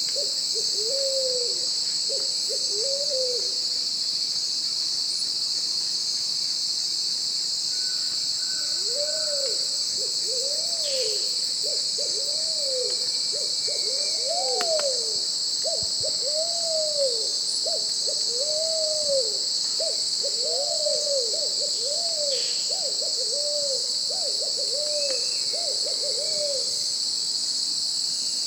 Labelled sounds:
Pale-vented Pigeon (Patagioenas cayennensis)
- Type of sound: song